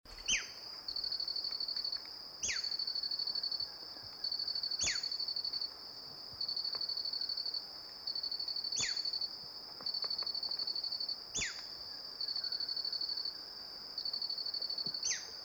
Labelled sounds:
Russet-winged Spadebill (Platyrinchus leucoryphus)
- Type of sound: call
- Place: Bolles-kue, RN Bosque Mbaracayú, Canindeyú, Paraguay
- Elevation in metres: 200
- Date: 1996-06-18 07:15
- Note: a unos 8-10 m de distancia de la grabadora, 1,5m del suelo en sotobosque relativamente limpio (por zonas más denso). Condiciones naturales sin modificar. Al parecer mantiene este territorio ya que estuvo presente el 15/04/96 (dos meses)